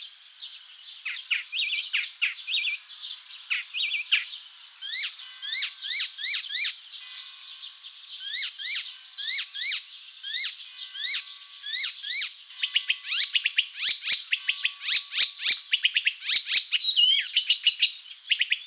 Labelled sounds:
Icterine Warbler (Hippolais icterina)